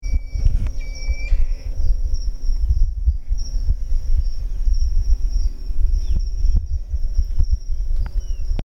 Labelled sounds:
Whistling Heron (Syrigma sibilatrix)
- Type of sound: call
- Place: Iporá, State of Goiás, Brazil
- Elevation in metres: 600
- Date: 2013-12-19 06:47
- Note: The specimen was recorded in altered riparian forest in "Fazenda Macaco". This record is part of the data for Mateus França de Souza's studies